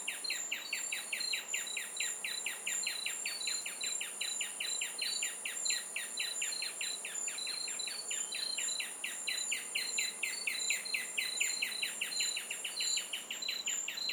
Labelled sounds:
Cocoa Woodcreeper (Xiphorhynchus susurrans)
- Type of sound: song